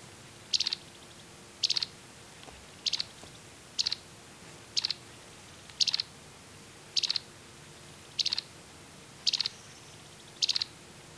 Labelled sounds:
White-throated Tyrannulet (Mecocerculus leucophrys)
- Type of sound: dawn song